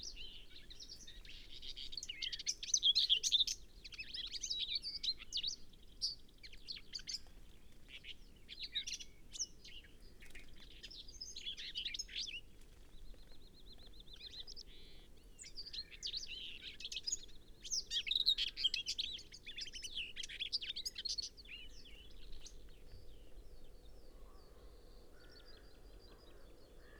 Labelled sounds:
Common Whitethroat (Curruca communis)
- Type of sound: song
- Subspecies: communis
- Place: Ryedale District (near West Heslerton), North Yorkshire, England, United Kingdom
- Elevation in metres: 170
- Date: 2023-06-05 06:07